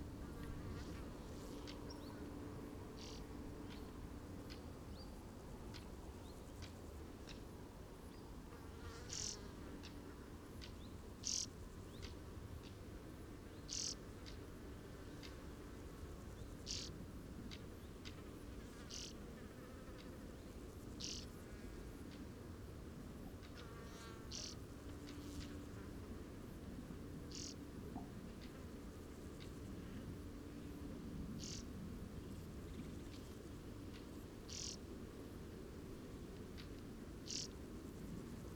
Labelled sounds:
European Stonechat (Saxicola rubicola)